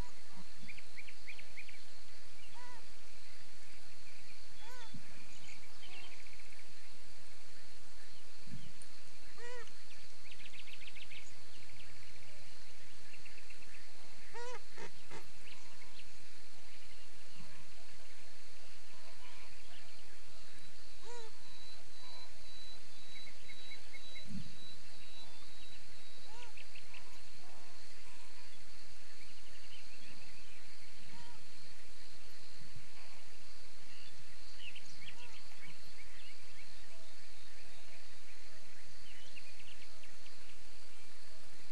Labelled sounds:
Western Swamphen (Porphyrio porphyrio)
- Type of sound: nocturnal flight call
- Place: Arles, Bouches-du-Rhône, Provence-Alpes-Côte d'Azur, France
- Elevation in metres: 0
- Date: 2020-06-03 03:00